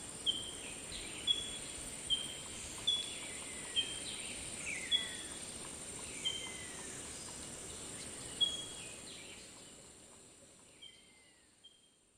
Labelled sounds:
Olive Sunbird (Cyanomitra olivacea)
- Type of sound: song